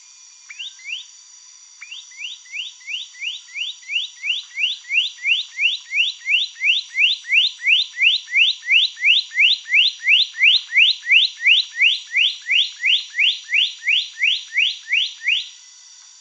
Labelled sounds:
Rufous Paradise Flycatcher (Terpsiphone cinnamomea)
- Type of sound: song
- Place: PICOP, Bislig, Mindanao, Philippines
- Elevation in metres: 160
- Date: 2016-05-31 06:00